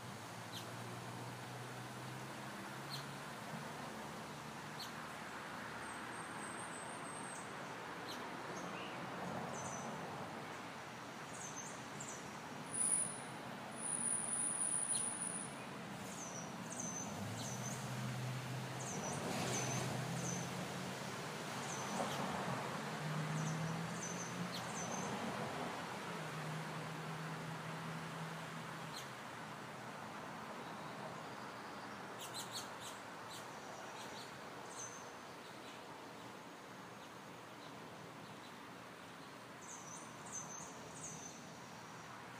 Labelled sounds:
House Finch (Haemorhous mexicanus)
- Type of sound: call